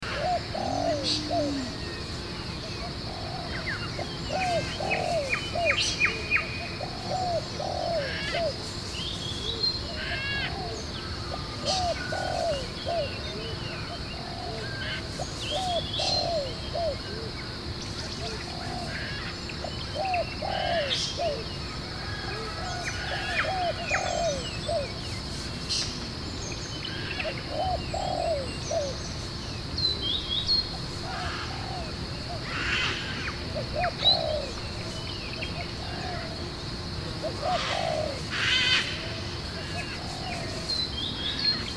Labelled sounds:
Spotted Dove (Spilopelia chinensis)
- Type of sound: song
- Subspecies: tigrina
- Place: Sumba: forest patch in eastern Sumba, Indonesia
- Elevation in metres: 750
- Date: 2012-08-12 07:15